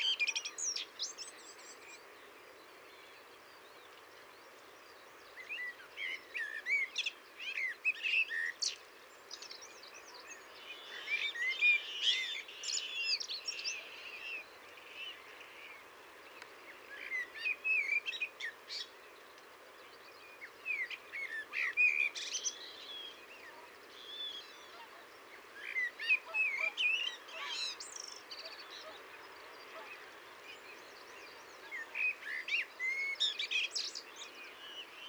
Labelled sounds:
Common Blackbird (Turdus merula)